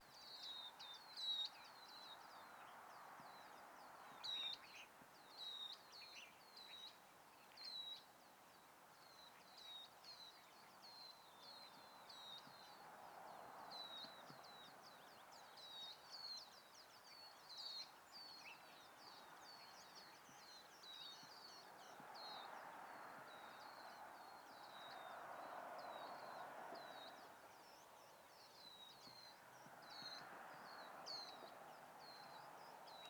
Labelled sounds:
Abyssinian White-eye (Zosterops abyssinicus)
- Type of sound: call, flight call
- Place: Wadi Shora, Baljurashi, Al Bahah Province, Saudi Arabia
- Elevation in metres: 2000
- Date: 2021-09-24 17:30
- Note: A small flock foraging and moving from one acacia to another